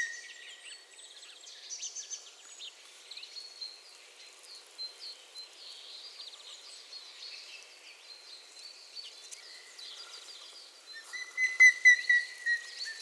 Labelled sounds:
Grey-headed Woodpecker (Picus canus)
- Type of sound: song